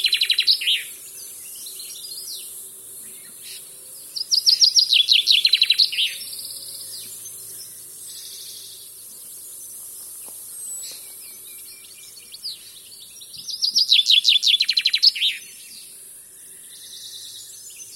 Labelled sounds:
Common Chaffinch (Fringilla coelebs)
- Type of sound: song